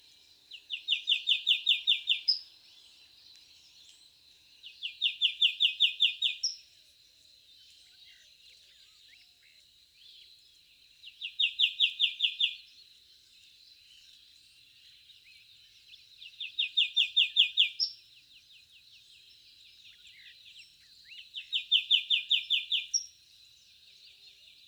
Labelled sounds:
Golden Vireo (Vireo hypochryseus)
- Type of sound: song
- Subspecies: hypochryseus
- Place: Monte Alban, Oaxaca, Mexico
- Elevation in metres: 1900
- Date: 2022-07-07 09:01